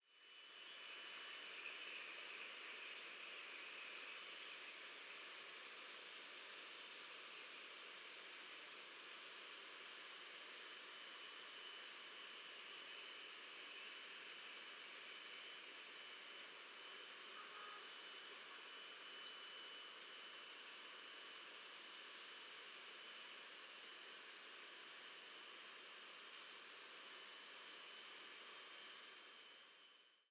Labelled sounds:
Yellowhammer (Emberiza citrinella)
- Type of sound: nocturnal flight call
- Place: Bardanac (near Pessac), Gironde, Nouvelle-Aquitaine, France
- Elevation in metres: 30
- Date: 2022-09-06 05:30